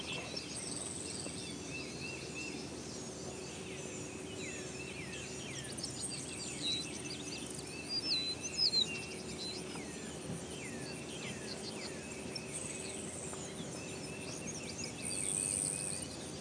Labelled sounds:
Grasshopper Sparrow (Ammodramus savannarum)
- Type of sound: song
- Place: Lake Cormorant, DeSoto County, Mississippi, United States
- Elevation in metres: 70
- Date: 2015-06-15 09:30
- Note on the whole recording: GRSP on Levee south of Desoto River Park. Bird heard singing on the levee. Used playback and the bird responded with it's own singing. Two GRSP's then appeared on road and began posturing to one another in a bobbing manner. They then flew down the levee together and both began to sing. The male sang the typical "trill" song while the female followed with a quieter "female trill" song as described by Smith, R. (1959). The Songs of the Grasshopper Sparrow. Wilson Bulletin, 71(2), 141-152